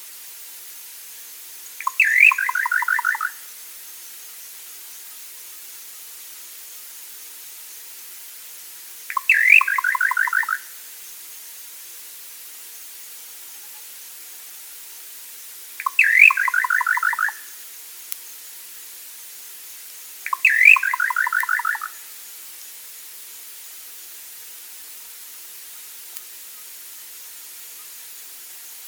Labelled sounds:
Little Nightjar (Setopagis parvula)
- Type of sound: song